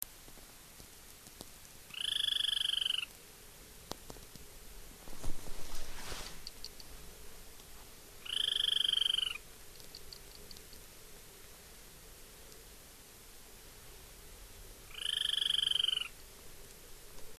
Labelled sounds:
Pale-bellied Tapaculo (Scytalopus griseicollis)
- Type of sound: Scold
- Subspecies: gilesi
- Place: Filo Pamplona, Serrania de los Yariguies, Galan, Santander, 06º38’N, Colombia
- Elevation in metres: 3200